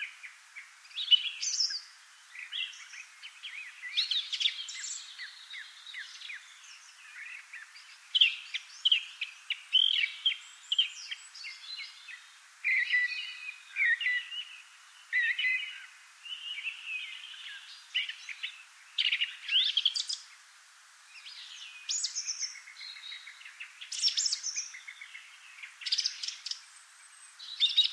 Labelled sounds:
Song Thrush (Turdus philomelos)
- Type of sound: song